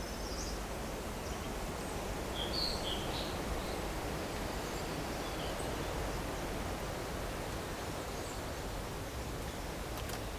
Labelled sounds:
Blue-and-white Flycatcher (Cyanoptila cyanomelana)
- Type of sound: song